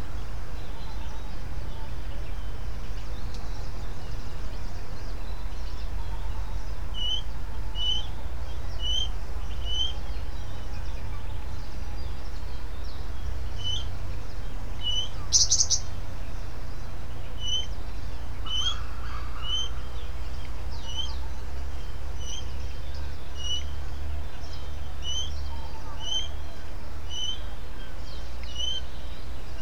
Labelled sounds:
White-bellied Blue Robin (Sholicola albiventris)
- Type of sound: song